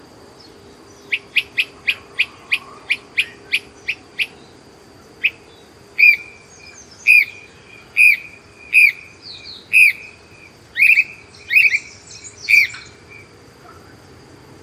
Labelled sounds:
Brown-crested Flycatcher (Myiarchus tyrannulus)
- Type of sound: song
- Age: adult
- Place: Setor Samambaia, mata seca, perto da UFG-Agronomia, Goiânia-Goiás, Brazil
- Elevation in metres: 750
- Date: 2021-02-24 7:09
- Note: Interessante o eco produzido pela parede o edifício da universidade